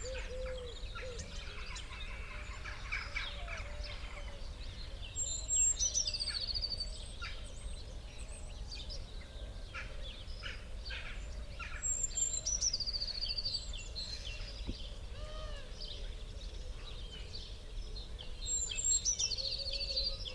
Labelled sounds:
Eurasian Blue Tit (Cyanistes caeruleus)
- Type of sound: call